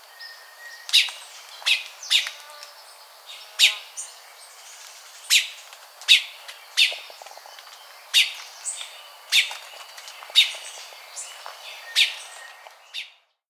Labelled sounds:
Lemon-rumped Tanager (Ramphocelus icteronotus)
- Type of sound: call
- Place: Septimo Paraiso, Mindo, Pichincha, Ecuador
- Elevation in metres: 1400
- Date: 2017-09-22 09:00